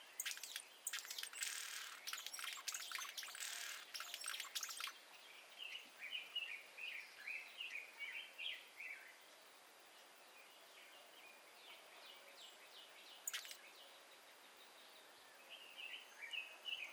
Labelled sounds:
Blue-throated Mountaingem (Lampornis clemenciae)
- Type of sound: song